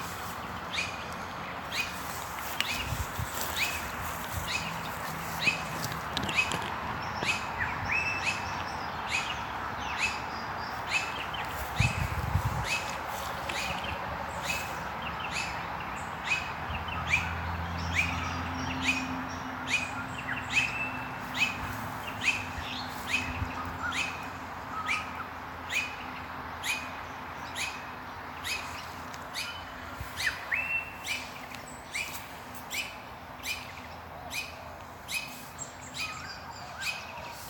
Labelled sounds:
Blue-faced Honeyeater (Entomyzon cyanotis)
- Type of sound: call